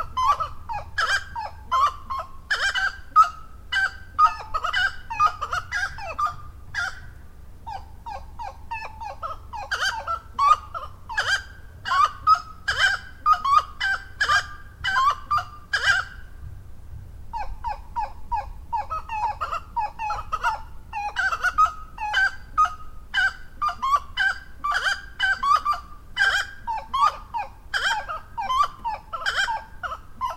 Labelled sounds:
Grey-cowled Wood Rail (Aramides cajaneus)
- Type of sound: song